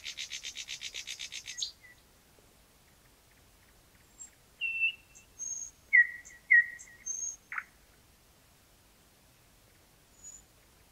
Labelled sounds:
Thrush Nightingale (Luscinia luscinia)
- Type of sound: song